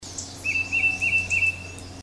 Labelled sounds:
Tufted Titmouse (Baeolophus bicolor)
- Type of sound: song
- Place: Seven Islands Wildlife Refuge, Knoxville, Tennessee, United States
- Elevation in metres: 150
- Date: 2011-05-01